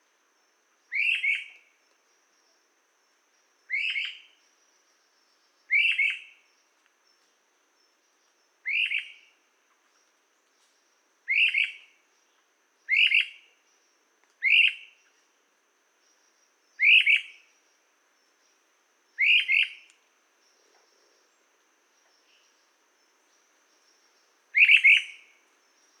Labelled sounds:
Greater Necklaced Laughingthrush (Pterorhinus pectoralis)
- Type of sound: call
- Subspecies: picticollis
- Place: Pak Sha O, Sai Kung District, New Territories, Hong Kong, China
- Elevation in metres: 70
- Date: 2017-03-18 00:00
- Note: One bird in evergreen broadleaf secondary woodland. Normalised, 8dB NR, 12dB HP 500Hz